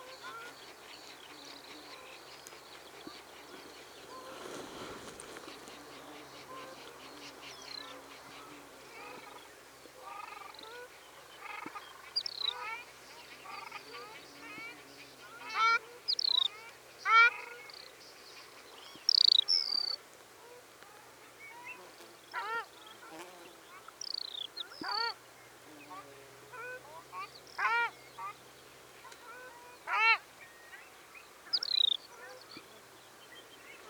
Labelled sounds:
Ruddy Shelduck (Tadorna ferruginea)
- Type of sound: flight call